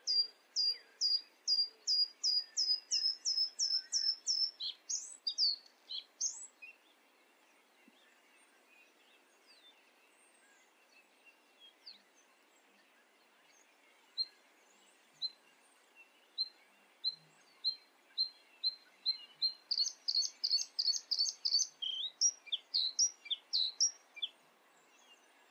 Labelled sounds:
Bluethroat (Luscinia svecica)
- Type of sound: song